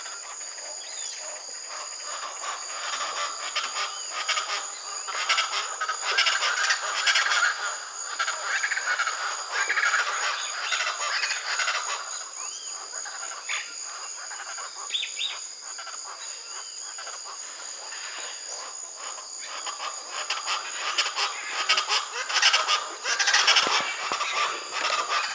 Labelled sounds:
Speckled Chachalaca (Ortalis guttata)
- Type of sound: song
- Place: Sani Lodge, Sucumbíos, Ecuador
- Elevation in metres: 240
- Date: 2019-05-27 16:30
- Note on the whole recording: two family groups singing